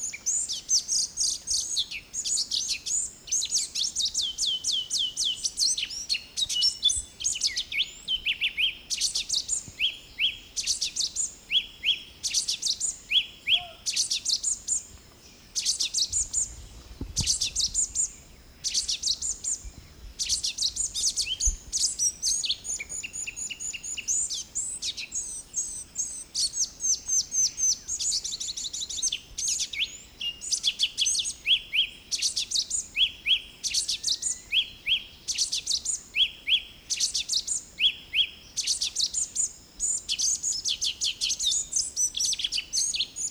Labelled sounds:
Ochre-breasted Tanager (Chlorothraupis stolzmanni)
- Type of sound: song